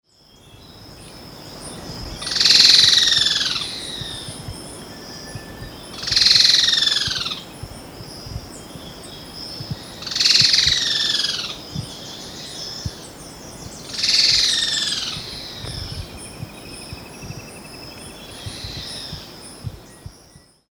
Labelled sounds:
Striped Treehunter (Thripadectes holostictus)
- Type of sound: song
- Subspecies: striatidorsus
- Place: Carchi: Chilma, Ecuador
- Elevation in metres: 2235
- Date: 2002-02-20 07:05